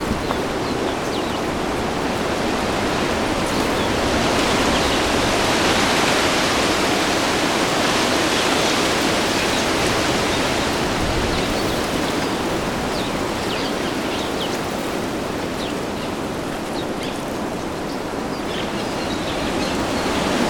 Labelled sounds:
Rose-bellied Bunting (Passerina rositae)
- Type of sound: song
- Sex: male
- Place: Juchitán de Zaragoza, Oaxaca, Mexico
- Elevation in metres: 40
- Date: 2019-01-15 10:21
- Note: Soft song with a low SNR recorded in windy condtions at a range of 3 - 4 meters. Uploaded in part because there are so few examples in the XC database. Equipment: Sony PCM-M10 recorder and a Sennheiser ME67 microphone. Edits: trimmed and normalized to -3 dB